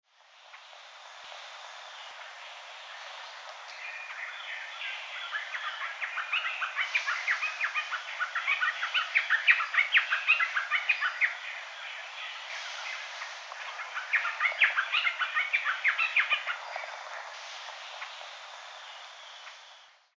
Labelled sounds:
Olive-breasted Greenbul (Arizelocichla kikuyuensis)
- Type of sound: song
- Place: Gatwamba Forest, Kenya
- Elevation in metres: 2300
- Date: 2015-11-02 10:00
- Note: Singing from midstory tangle